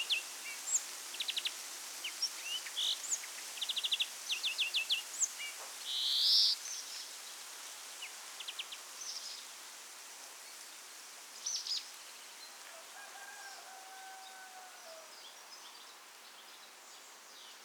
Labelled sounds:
European Greenfinch (Chloris chloris)
- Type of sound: song